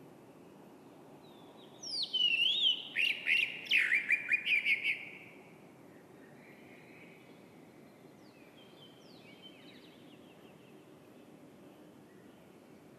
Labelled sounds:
Chinese Blackbird (Turdus mandarinus)